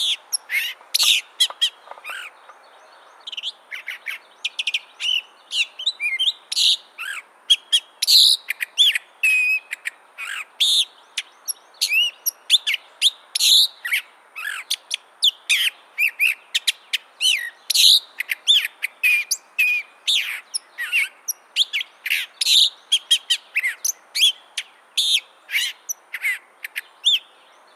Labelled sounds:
Long-billed Thrasher (Toxostoma longirostre)
- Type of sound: song